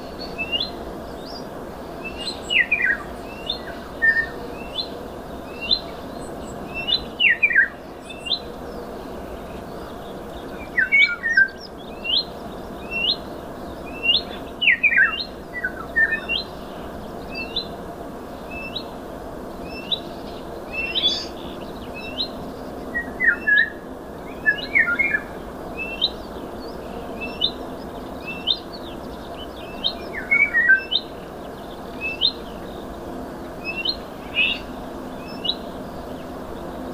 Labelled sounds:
Common Redstart (Phoenicurus phoenicurus)
- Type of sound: call